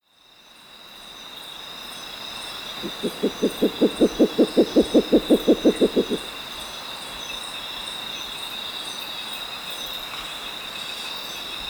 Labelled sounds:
Spectacled Owl (Pulsatrix perspicillata)
- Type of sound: alarm call, call
- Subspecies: pulsatrix
- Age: adult
- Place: Ruta Nacional 101, Parque Nacional Iguazú, Misiones, Argentina
- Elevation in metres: 220
- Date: 2021-03-12 22:30